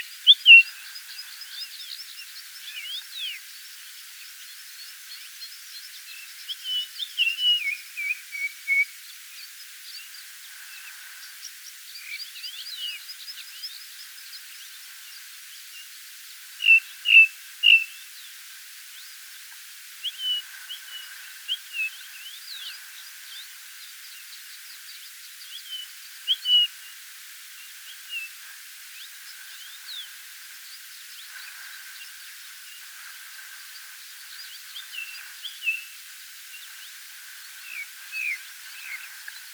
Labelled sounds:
Ring Ouzel (Turdus torquatus)